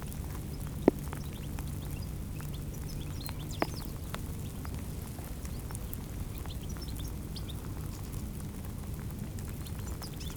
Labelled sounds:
European Goldfinch (Carduelis carduelis)